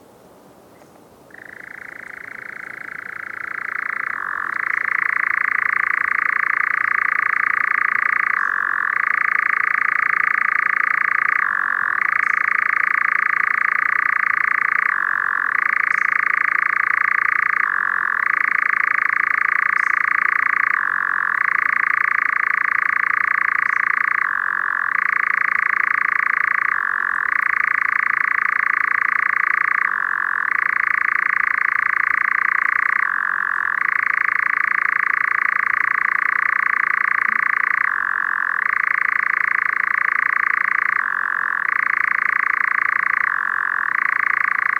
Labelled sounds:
European Nightjar (Caprimulgus europaeus)
- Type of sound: song
- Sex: male
- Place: Bernissart, Hainaut, Wallonie, Belgium
- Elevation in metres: 20
- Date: 2021-07-06 22:35
- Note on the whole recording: Due to fact this specie is endangered in Wallonia, to avoid disturbances, the location of the recording is not correct (this my my home, not far from the recording). For the correct location for conservation or scientific purposes, contact me in order to get the coordinates. Recorded with ME66 and Mixpre3. Not edited recording. Same as X661830, XC661831